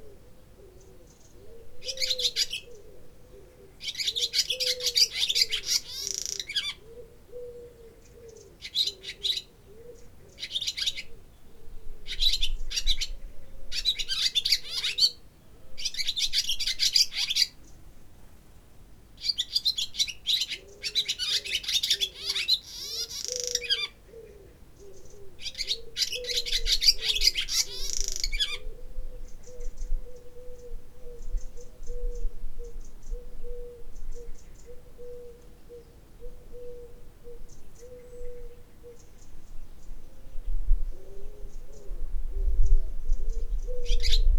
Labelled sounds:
Barn Swallow (Hirundo rustica)
- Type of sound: call